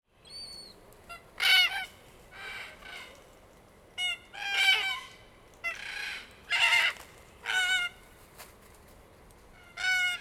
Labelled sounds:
Red-tailed Black Cockatoo (Calyptorhynchus banksii)
- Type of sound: call
- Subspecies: banksii
- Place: Cape Hillsborough, Mackay Regional, Queensland, Australia
- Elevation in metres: 0
- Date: 2022-02-13 08:00